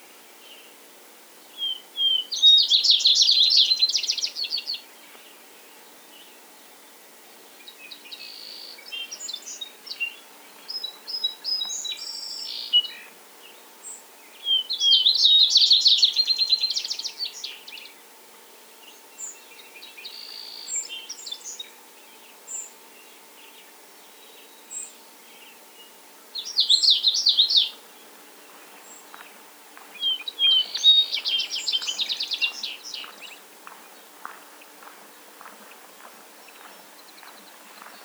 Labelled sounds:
Song Sparrow (Melospiza melodia)
- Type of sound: song